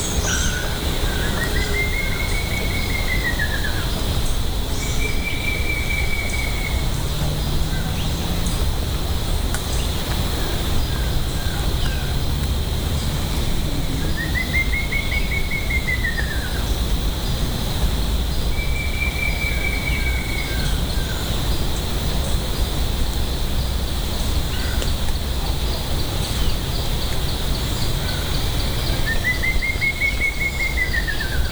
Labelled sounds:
Spot-breasted Antvireo (Dysithamnus stictothorax)
- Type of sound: song